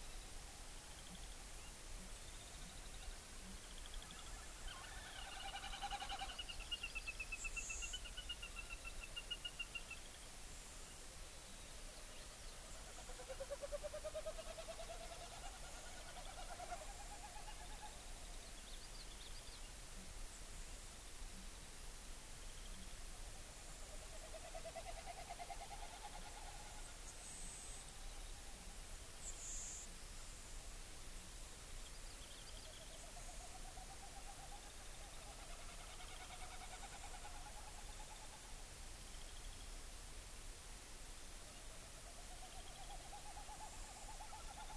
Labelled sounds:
Wilson's Snipe (Gallinago delicata)